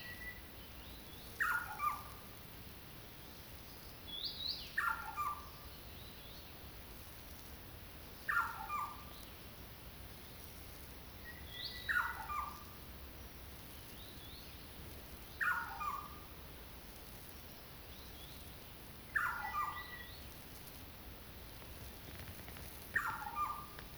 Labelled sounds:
Black-necklaced Scimitar Babbler (Erythrogenys erythrocnemis)
- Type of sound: song